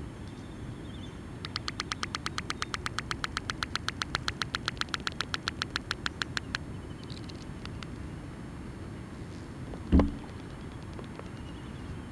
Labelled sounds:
Black-footed Albatross (Phoebastria nigripes)
- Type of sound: call